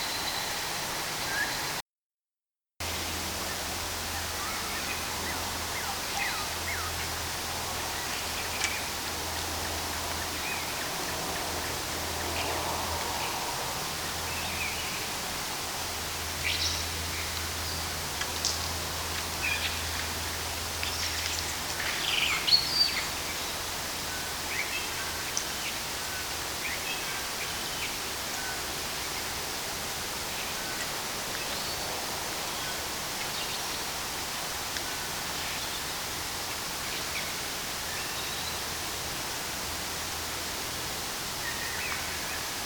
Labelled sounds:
Eurasian Pygmy Owl (Glaucidium passerinum)